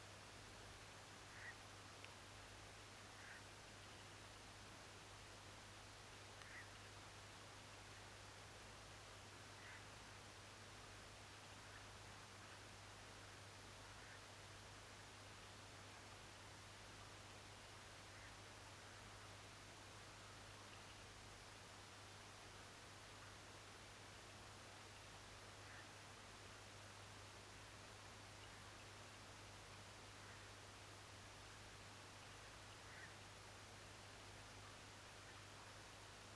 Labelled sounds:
Grey Heron (Ardea cinerea)
- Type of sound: nocturnal flight call
- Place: Waltenheim, Haut-Rhin, Grand Est, France
- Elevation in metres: 280
- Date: 2020-04-30 01:48